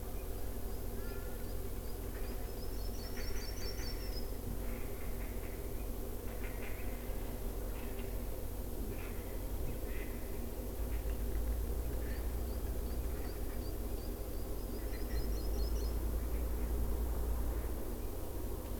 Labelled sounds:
Solitary Sandpiper (Tringa solitaria)
- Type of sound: song
- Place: Wood Buffalo (near Fort McMurray), Division No. 16, Alberta, Canada
- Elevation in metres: 260
- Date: 2019-05-04 22:30
- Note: Hi, I am wondering what is this bird singing in the foreground? I can hear some red necked grebe and some wigeon in the background as well as the same kind of rattling I previously posted, but what is this singing bird we hear twice ? Thank you so much in advance !